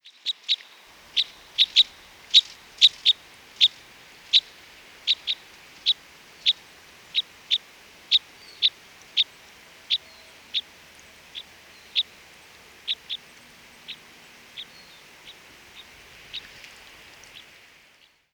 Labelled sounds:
Red Crossbill (Loxia curvirostra)
- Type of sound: flight call
- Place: Lilla Lönnvattnet, Falun Municipality, Dalarnas län, Sweden
- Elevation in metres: 240
- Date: 2020-02-15 16:00
- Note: One single bird flying by. Vocal type N9 (Rochefort, Martin 2019)